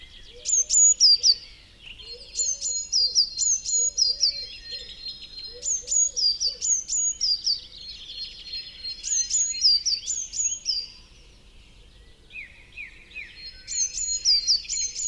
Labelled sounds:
Eurasian Blue Tit (Cyanistes caeruleus)
- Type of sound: call
- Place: Ryedale District (near Helperthorpe), North Yorkshire, England, United Kingdom
- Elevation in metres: 80
- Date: 2014-04-10 05:40